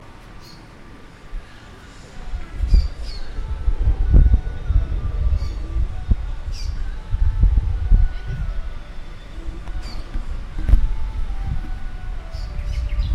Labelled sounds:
Indonesian Honeyeater (Lichmera limbata)
- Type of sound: call
- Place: Banjarsari (near Surakarta), Kota Surakarta, Jawa Tengah, Indonesia
- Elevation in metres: 100
- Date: 2015-08-11 09:20
- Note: most likely escaped cagebirds in this city park